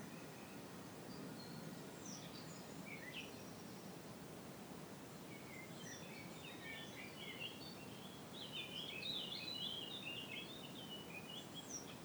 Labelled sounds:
Eurasian Blackcap (Sylvia atricapilla)
- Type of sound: song